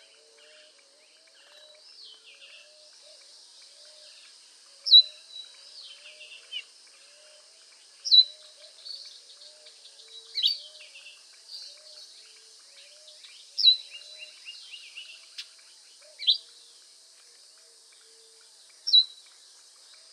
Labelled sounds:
Orchard Oriole (Icterus spurius)